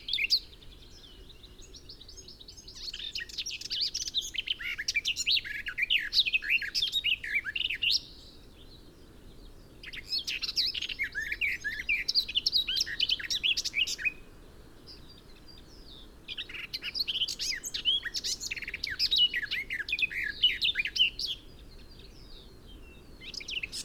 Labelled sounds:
Garden Warbler (Sylvia borin)
- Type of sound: song